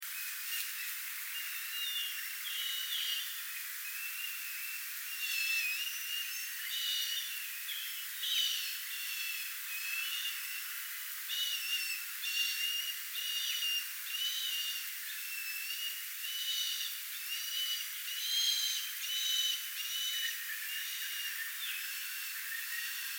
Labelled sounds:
Square-tailed Kite (Lophoictinia isura)
- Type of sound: call
- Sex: female, male
- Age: adult
- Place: Kobble Creek, Moreton Bay Region, Queensland, Australia
- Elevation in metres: 110
- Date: 2020-07-07 08:00
- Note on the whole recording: Pair recorded before commencement of breeding, filtered (<1000kh) as much 'anthropogenic' noise from nearby busy road. Nest built but not yet 'occupied', pair perched in nearby trees before flying out to 'forage' for prey, often 'harrassed' by other species such as Torresian Crows, Grey Butcherbirds, Pied Currawongs, Noisy Miners etc...currently usually return to nest-site late-afternoon (around 1530 hrs). Recorded using an AudioMoth sensor, programmed for 24 hours